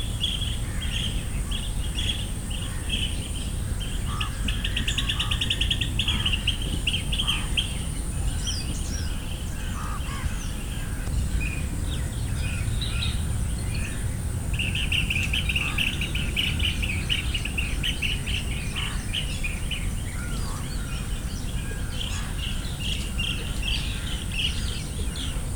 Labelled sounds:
Blue-tailed Bee-eater (Merops philippinus)
- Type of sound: call